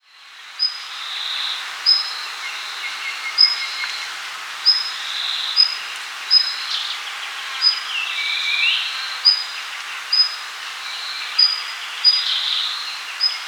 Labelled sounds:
Little Pied Flycatcher (Ficedula westermanni)
- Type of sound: song
- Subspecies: australorientis
- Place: Wanautian Phayaphiphak, Khun Tan District, Chiang Rai, Thailand
- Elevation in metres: 1170
- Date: 2023-12-30 13:13